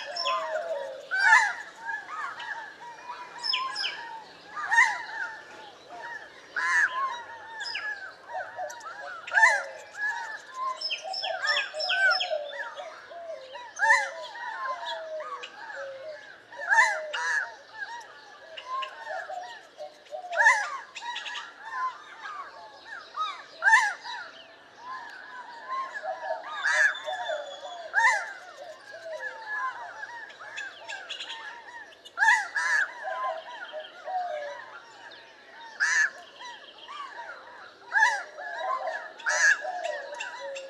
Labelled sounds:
Sinaloa Crow (Corvus sinaloae)
- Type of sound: call